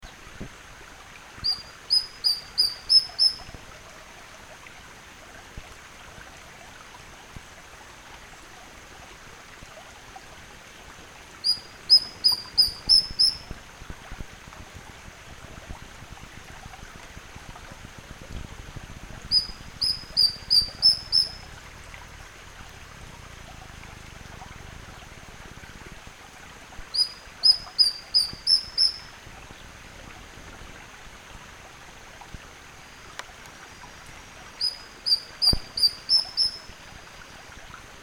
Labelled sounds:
Esmeraldas Antbird (Sipia nigricauda)
- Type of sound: song
- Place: Narino; El Pangan Nature Reserve, near Junin, Colombia
- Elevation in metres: 1000
- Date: 2017-08-02 09:30